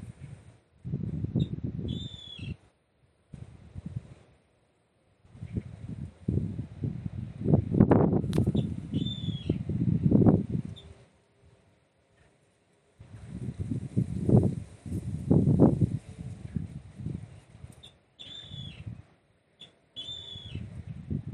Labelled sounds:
Water Rail (Rallus aquaticus)